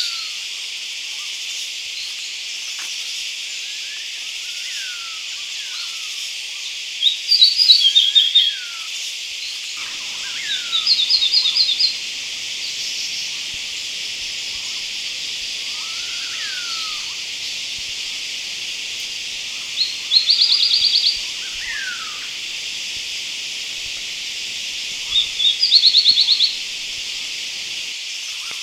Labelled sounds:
White-spectacled Warbler (Phylloscopus intermedius)
- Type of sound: song